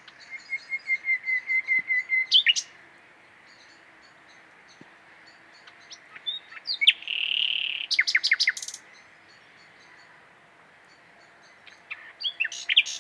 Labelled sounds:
Common Nightingale (Luscinia megarhynchos)
- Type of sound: song